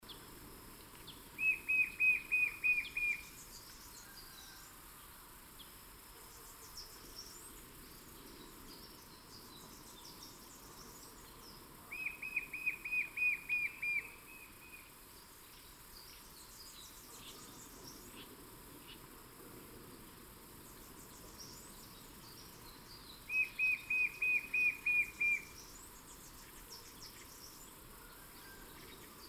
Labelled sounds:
White-shouldered Fire-eye (Pyriglena leucoptera)
- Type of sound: song
- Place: Praia do Felix, Ubatuba, Sao Paulo, Brazil
- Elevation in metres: 2
- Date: 2004-02-17 07:00